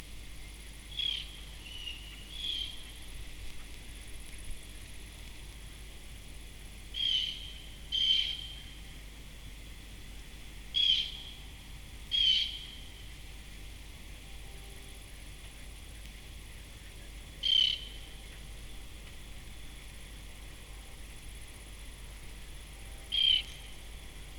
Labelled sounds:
Common Tern (Sterna hirundo)
- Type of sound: nocturnal flight call
- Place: Arrondissement d'Orléans (near Chécy), Loiret, Centre-Val de Loire, France
- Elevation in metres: 110
- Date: 2022-07-18 23:00